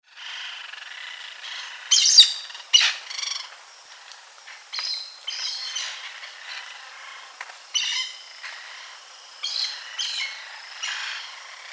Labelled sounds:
Chestnut-eared Aracari (Pteroglossus castanotis)
- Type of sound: song
- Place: Yacutinga Lodge, Misiones, Argentina
- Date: 2005-08-14